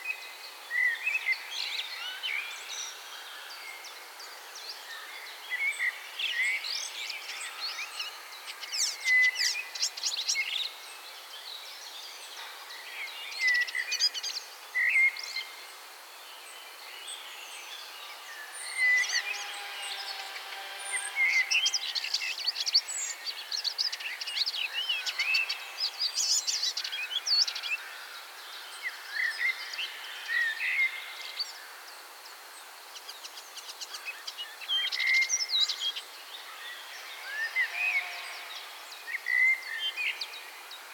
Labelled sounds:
Icterine Warbler (Hippolais icterina)
- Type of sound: song